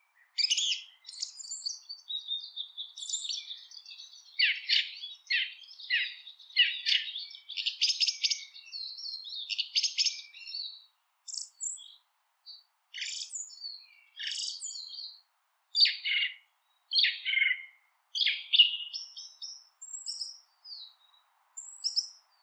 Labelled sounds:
Song Thrush (Turdus philomelos)
- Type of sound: song